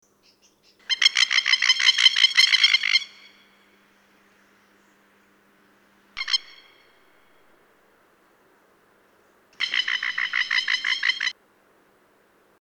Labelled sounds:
Masked Lapwing (Vanellus miles)
- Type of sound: Call
- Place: Derwent Bridge, Walls of Jerusalem NP Tas, Australia
- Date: 2012-01-05 07:28